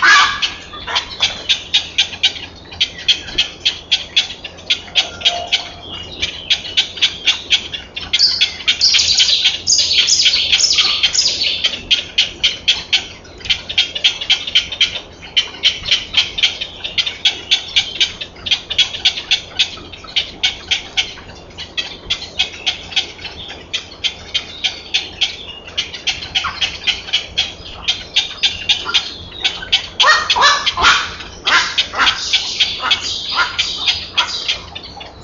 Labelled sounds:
Black-crowned Night Heron (Nycticorax nycticorax)
- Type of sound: call